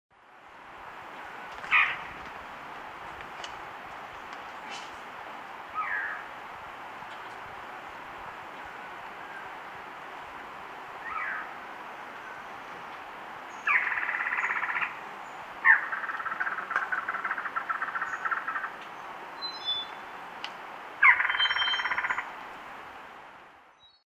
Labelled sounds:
Uniform Antshrike (Thamnophilus unicolor)
- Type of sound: call
- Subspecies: unicolor
- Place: Pichincha: Mindo area, Ecuador
- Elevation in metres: 1600
- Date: 2001-03-09